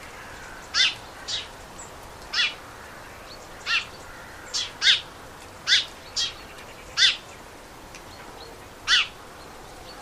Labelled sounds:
House Sparrow (Passer domesticus)
- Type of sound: call
- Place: Pléhédel, Côtes-d'Armor, Bretagne, France
- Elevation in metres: 90
- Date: 2021-01-04 11:30